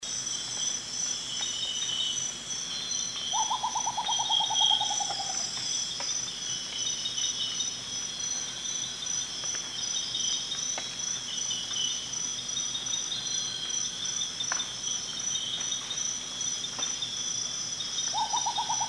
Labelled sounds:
Rufous Potoo (Nyctibius bracteatus)